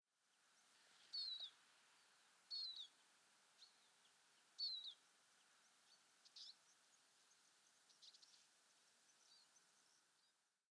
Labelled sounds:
Eurasian Siskin (Spinus spinus)
- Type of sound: call
- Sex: male
- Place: Tarragonès (near Vilaseca), Tarragona, Cataluña, Spain
- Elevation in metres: 20
- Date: 2022-12-18 10:30